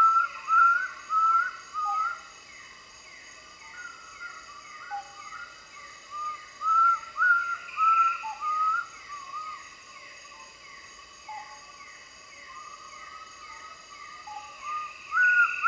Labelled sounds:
Oriental Bay Owl (Phodilus badius)
- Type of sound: song